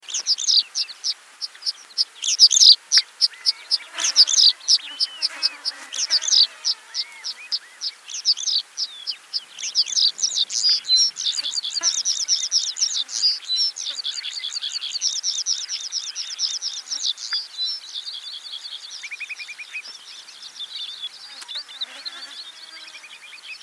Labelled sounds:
Blyth's Pipit (Anthus godlewskii)
- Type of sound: song, song flight
- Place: Alyas Park Lake, Ulziit, Övörkhangai, Mongolia
- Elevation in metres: 1700
- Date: 2017-06-01 14:49